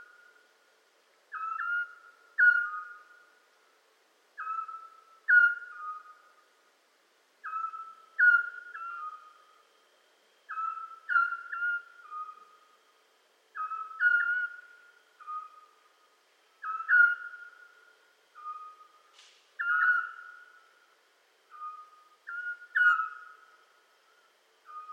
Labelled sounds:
Eurasian Scops Owl (Otus scops)
- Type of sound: call